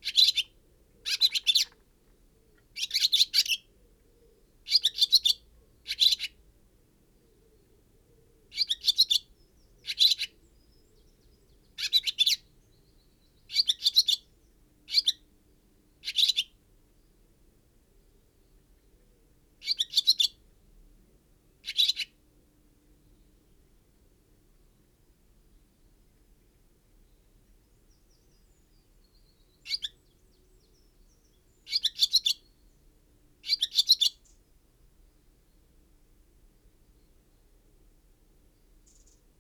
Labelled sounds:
Barn Swallow (Hirundo rustica)
- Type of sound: song